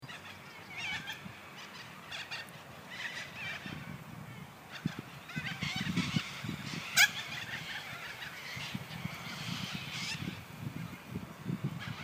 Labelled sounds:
Long-billed Corella (Cacatua tenuirostris)
- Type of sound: call
- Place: Herdsman Lake, Perth, Australia
- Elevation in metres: 10
- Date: 2012-01-25 18:00